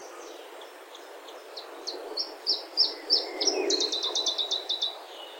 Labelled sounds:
Iberian Chiffchaff (Phylloscopus ibericus)
- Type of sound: song
- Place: Amsterdam, Amsterdam, Noord-Holland, Netherlands
- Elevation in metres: 0
- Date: 2013-06-05 11:46